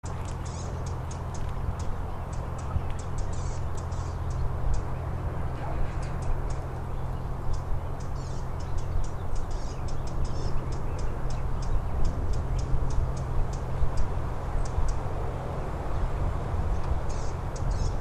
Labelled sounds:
Eurasian Blackcap (Sylvia atricapilla)
- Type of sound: call
- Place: parque del alamillo, sevilla, andalucía, Spain
- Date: 2014-01-27
- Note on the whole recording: A bird moving in the vegetation and calling. Great urban park with natural vegetation. Un pájaro se mueve entre las ramas de los árboles sin dejar de llamar. Gran parque periurbano con gran cantidad de árboles y arbustos autóptonos